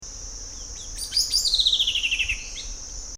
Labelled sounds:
Bridled Honeyeater (Bolemoreus frenatus)
- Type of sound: song
- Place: Mt Lewis, Atherton Tableland, Qld, Australia
- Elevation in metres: 1000